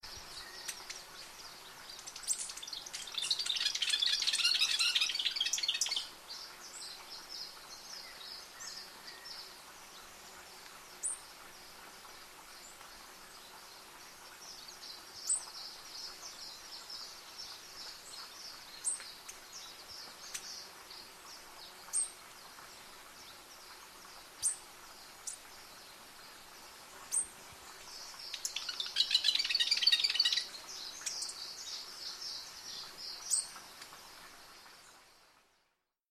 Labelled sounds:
Scarlet-bellied Mountain Tanager (Anisognathus igniventris)
- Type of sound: call, song
- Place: Reserva Yanacocha, Volcan Pichincha, Pichincha, Ecuador
- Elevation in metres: 3500
- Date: 2015-04-03 09:30